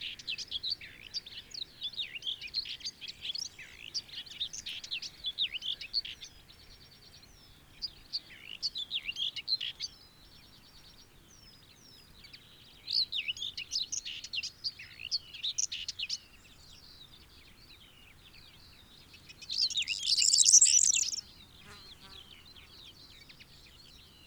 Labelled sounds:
Corn Bunting (Emberiza calandra)